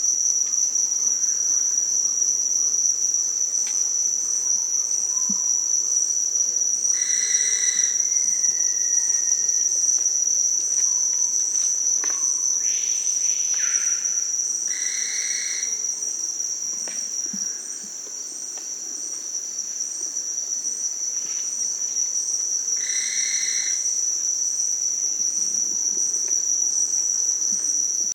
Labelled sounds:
Helmeted Pygmy Tyrant (Lophotriccus galeatus)